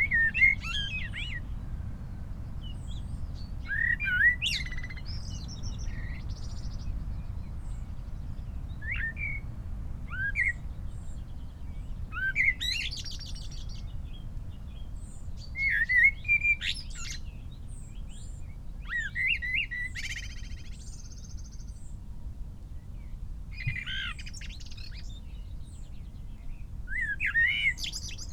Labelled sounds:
Common Blackbird (Turdus merula)
- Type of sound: song